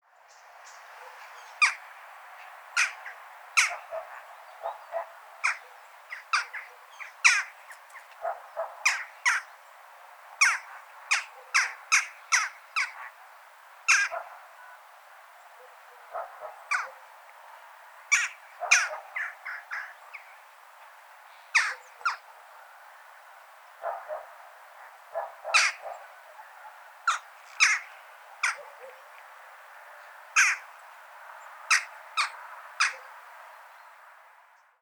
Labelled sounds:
Western Jackdaw (Coloeus monedula)
- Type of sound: call
- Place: Mława (near Mlawa), Mława County, Masovian Voivodeship, Poland
- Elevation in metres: 140
- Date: 2013-09-14 12:30
- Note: Habitat:farmland